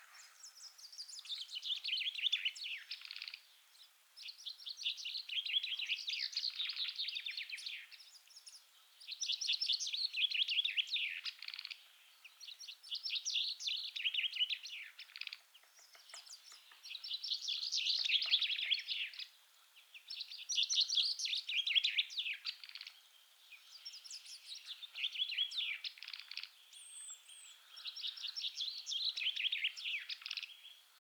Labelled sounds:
Common Chaffinch (Fringilla coelebs)
- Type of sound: song
- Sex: male
- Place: Tarnawa Niżna, Bieszczady Mountains, Poland
- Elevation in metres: 800
- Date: 2020-03-19 7:10
- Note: utipical song, male adds Mistle Trush call at the end